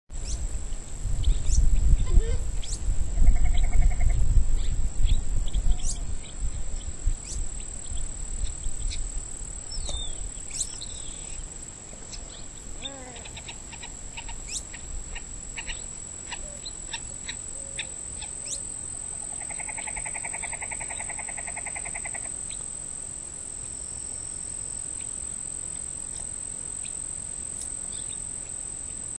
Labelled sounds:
Sharp-billed Canastero (Asthenes pyrrholeuca)
- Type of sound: call
- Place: Rincón de los Ciervos, Departamento de Artigas, Uruguay
- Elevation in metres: 60
- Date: 2020-07-29 15:00